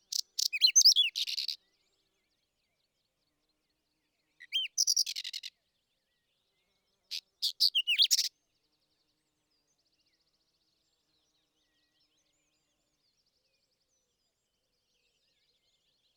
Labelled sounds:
Whinchat (Saxicola rubetra)